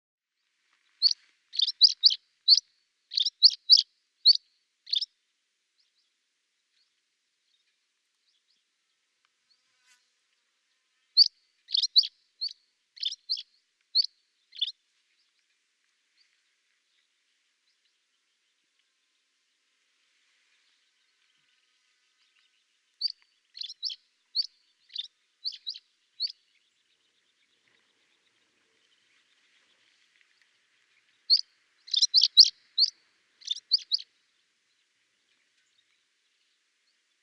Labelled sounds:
Grey-hooded Sierra Finch (Phrygilus gayi)
- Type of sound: song
- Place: Farellones road, Región Metropolitana, Chile
- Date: 2018-12-09 19:00